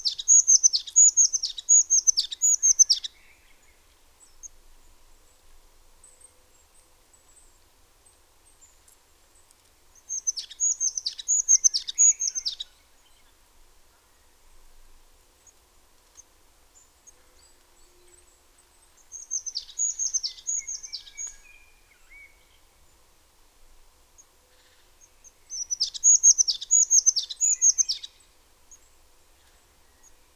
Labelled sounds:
European Crested Tit (Lophophanes cristatus)
- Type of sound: song